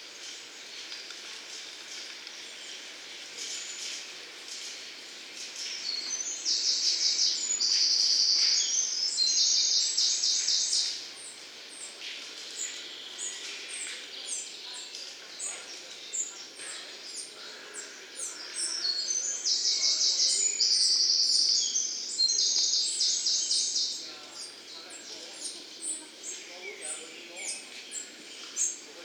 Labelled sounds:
Spotted Flycatcher (Muscicapa striata)
- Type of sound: song